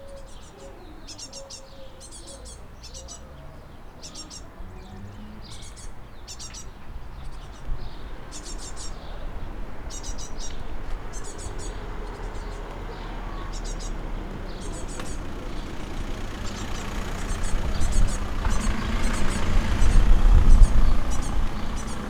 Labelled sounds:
Great Tit (Parus major)